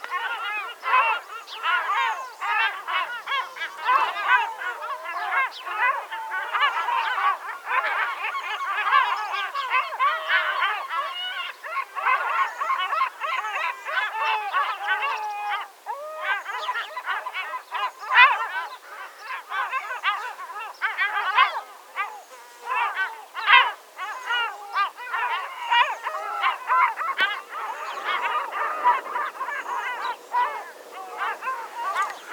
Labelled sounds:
Yellow-legged Gull (Larus michahellis)
- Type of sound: call